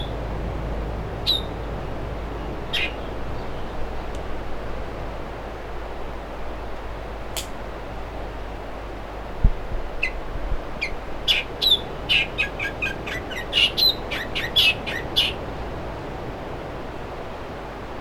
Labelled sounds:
Cook Reed Warbler (Acrocephalus kerearako)
- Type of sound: song
- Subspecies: kerearako
- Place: Gravel Quarry, Mangaia, Puna Tavaenga, Cook Islands, New Zealand
- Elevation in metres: 20
- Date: 2017-03-13 09:00